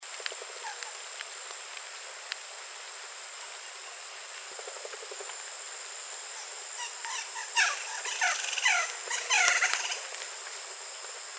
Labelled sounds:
Crimson-crested Woodpecker (Campephilus melanoleucos)
- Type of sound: call, song
- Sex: female
- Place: Caño Lagunilla - Morelia, Caquetá, Colombia
- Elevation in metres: 240
- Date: 2021-01-11 13:00
- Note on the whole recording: Vegetacion adyacente a caño